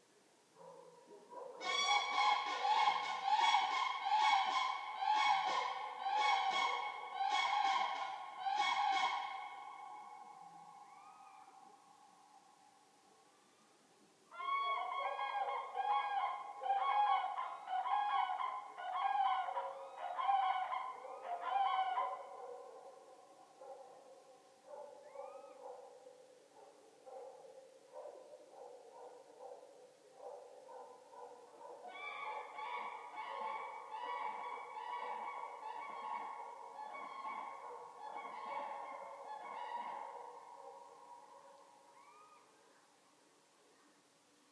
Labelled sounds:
Common Crane (Grus grus)
- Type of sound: duet
- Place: Gmina Urszulin (near Wólka Wytycka), Włodawa County, Lublin Voivodeship, Poland
- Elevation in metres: 170
- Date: 2024-03-20 22:00
- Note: 3 pairs duet one by one